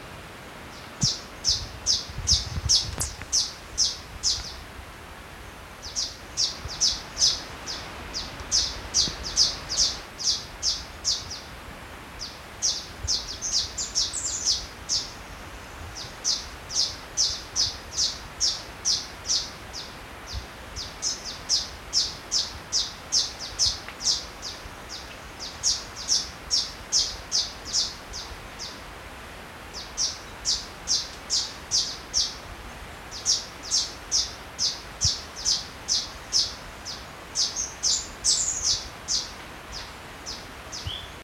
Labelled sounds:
Brown Violetear (Colibri delphinae)
- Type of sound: song